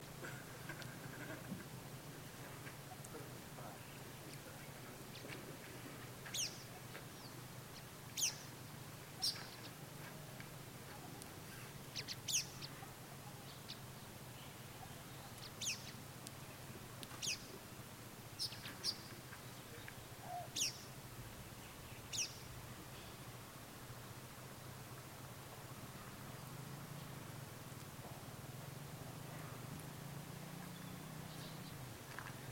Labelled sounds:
Blyth's Pipit (Anthus godlewskii)
- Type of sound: call
- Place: Bulgan, Ömnögovi, Mongolia
- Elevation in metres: 1400
- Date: 2017-05-22 06:30